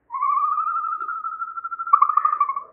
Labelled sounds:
Common Ostrich (Struthio camelus)
- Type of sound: call
- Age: juvenile
- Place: Valley Mills, Bosque County, Texas, United States
- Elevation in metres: 200
- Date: 2020-07-01 15:30
- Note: ~1 week old ostrich in an indoor farm pen. Background noise has been reduced and vocalization has been normalized using Audacity. Data Associated with Chiappone et al., 2023